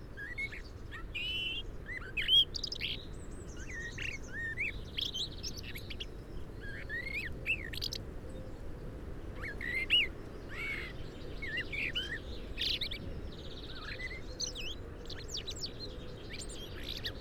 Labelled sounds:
Common Blackbird (Turdus merula)
- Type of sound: song